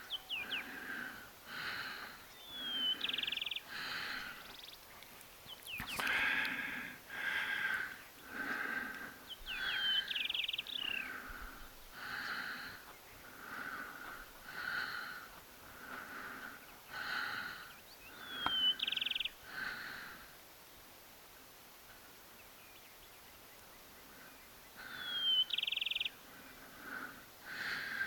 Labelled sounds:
African Rock Pipit (Anthus crenatus)
- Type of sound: song